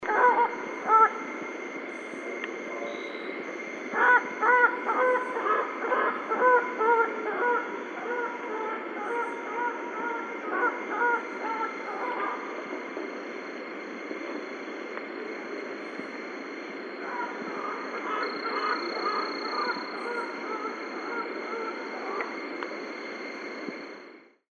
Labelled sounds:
Spot-breasted Ibis (Bostrychia rara)
- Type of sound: call
- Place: Nyachisala Forest, Kakoma, Mwinilunga, Northwestern Province, Zambia
- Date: 2019-09-17 18:45